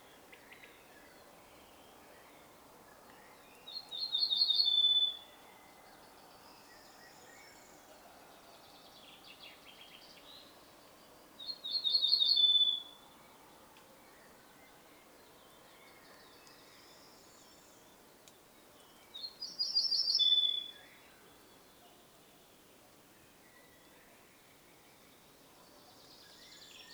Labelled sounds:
Ortolan Bunting (Emberiza hortulana)
- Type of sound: song